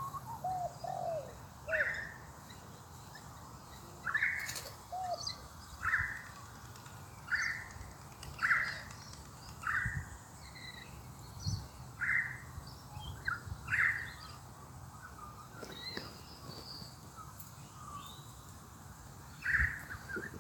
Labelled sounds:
Little Friarbird (Philemon citreogularis)
- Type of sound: call